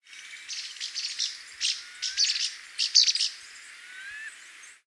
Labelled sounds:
Rufous-breasted Chat-Tyrant (Ochthoeca rufipectoralis)
- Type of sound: duet
- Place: Apaya-Andamarca road, Junín, Peru
- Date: 2008-08-06 14:00
- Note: ID certainty 100%. (Archiv. tape 538 side A track 76 seq. A)